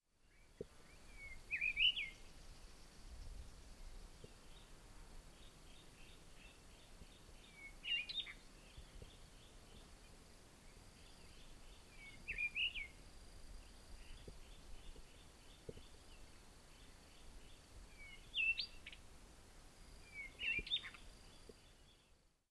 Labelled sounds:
Cape Robin-Chat (Cossypha caffra)
- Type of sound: song
- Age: juvenile
- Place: God's Window, Grasskop, South Africa
- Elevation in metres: 1700
- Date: 2017-04-06 06:00
- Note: Singing from trees in car park